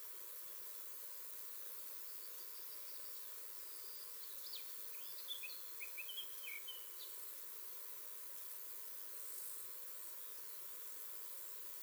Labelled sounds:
Eurasian Blackcap (Sylvia atricapilla)
- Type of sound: song